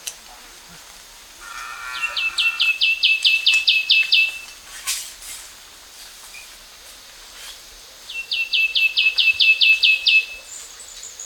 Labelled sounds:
Biak Black Flycatcher (Myiagra atra)
- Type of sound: song
- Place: Biak, Papua Barat (West Papua), Indonesia
- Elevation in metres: 120
- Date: 2018-08-18 08:00